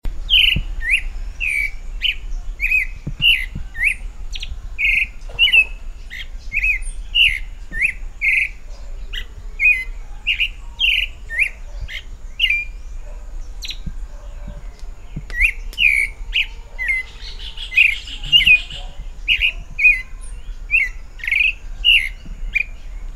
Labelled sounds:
Creamy-bellied Thrush (Turdus amaurochalinus)
- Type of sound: song
- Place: Belo Oriente, Belo Oriente, Minas Gerais, Brazil
- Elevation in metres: 260
- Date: 2015-09-10 16:00